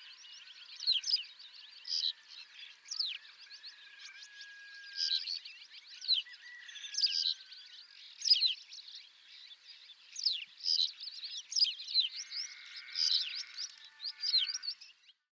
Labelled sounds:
Plain-backed Pipit (Anthus leucophrys)
- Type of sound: song